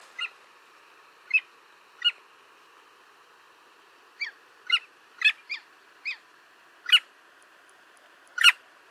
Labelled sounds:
Long-tailed Jaeger (Stercorarius longicaudus)
- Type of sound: call, flight call
- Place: Devdisfjellet, Norway
- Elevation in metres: 700
- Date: 2017-06-16 06:30